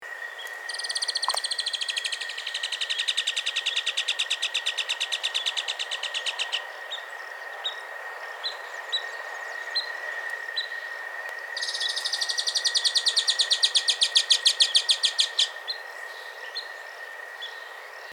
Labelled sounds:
Amazon Kingfisher (Chloroceryle amazona)
- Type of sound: song
- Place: Rio Guanabano, Chiriqui Province, Panama
- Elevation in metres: 5
- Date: 2009-03-22 17:30